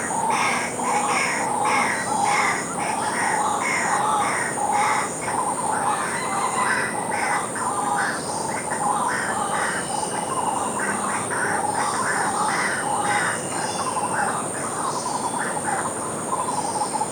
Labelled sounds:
White-breasted Waterhen (Amaurornis phoenicurus)
- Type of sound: song